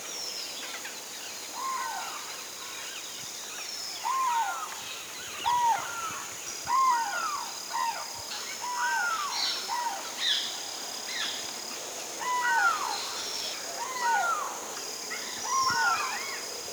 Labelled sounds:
Sarus Crane (Antigone antigone)
- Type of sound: call
- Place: Ghasaula, Bharatpur, Rajasthan, India
- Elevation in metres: 180
- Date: 1986-02-11 12:40
- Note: Heard from Eastern Boundary wall